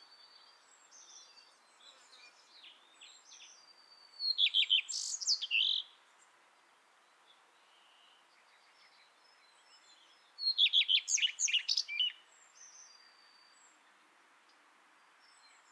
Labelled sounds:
Common Redstart (Phoenicurus phoenicurus)
- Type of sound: song